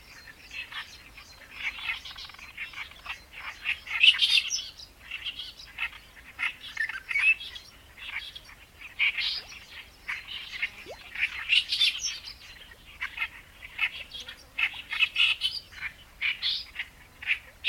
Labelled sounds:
Clamorous Reed Warbler (Acrocephalus stentoreus)
- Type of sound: song
- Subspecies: brunnescens
- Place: Al Ahsa, Eastern Province, Saudi Arabia
- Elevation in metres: 110
- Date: 2020-03-21 03:30
- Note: One bird giving a clear, whistled phrase that I never heard before